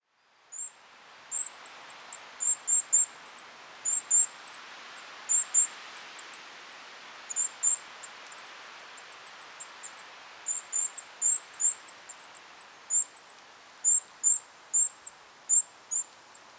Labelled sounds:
Goldcrest (Regulus regulus)
- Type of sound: call
- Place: Great Britain (near Oxford), Oxfordshire, England, United Kingdom
- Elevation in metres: 70
- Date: 2020-02-22 10:35
- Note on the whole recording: A few birds foraging in the garden, high pass filter 6000 Hz 6 dB, ZOOM H1n